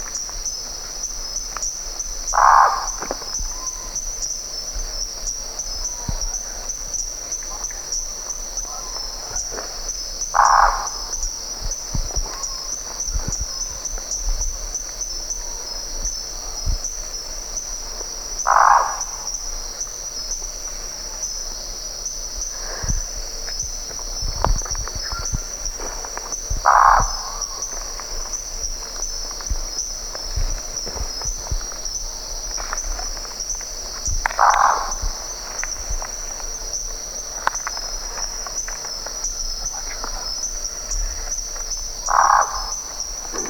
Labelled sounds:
Moluccan Scops Owl (Otus magicus)
- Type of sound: call